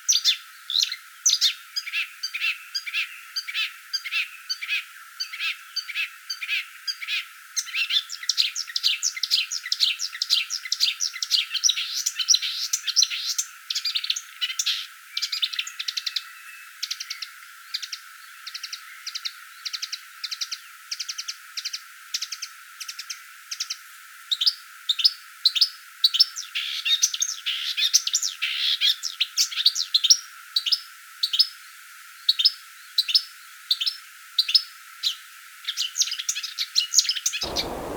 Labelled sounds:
Marsh Warbler (Acrocephalus palustris)